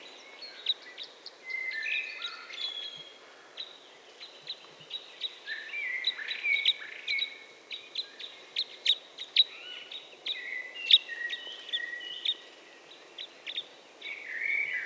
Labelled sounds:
Red Crossbill (Loxia curvirostra)
- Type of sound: flight call
- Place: Bellefontaine, Jura, Bourgogne-Franche-Comté, France
- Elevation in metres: 1300
- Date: 2021-04-19 06:30